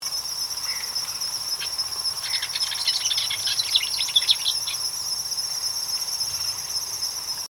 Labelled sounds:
House Wren (Troglodytes aedon)
- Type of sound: song, subsong
- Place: Tama (near Burlington), Des Moines, Iowa, United States
- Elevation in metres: 220
- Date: 2020-09-21 09:00
- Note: About 3m away in hedgerow near tall grass prairie